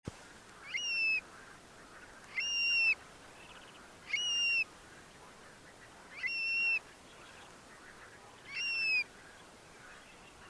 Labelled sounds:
Eurasian Stone-curlew (Burhinus oedicnemus)
- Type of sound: call
- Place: Kyzylkol Lake, Kazakhstan
- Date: 2009-05-05 21:00